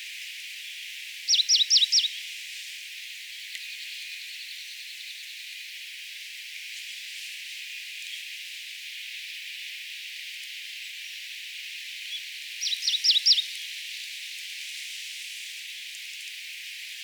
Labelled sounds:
Dusky Warbler (Phylloscopus fuscatus)
- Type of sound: song